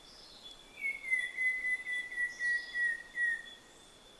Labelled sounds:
Streak-chested Antpitta (Hylopezus perspicillatus)
- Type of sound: song
- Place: TCU Research Station, Costa Rica
- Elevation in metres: 800
- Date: 2011-03-19 06:00
- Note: unseen, primary forest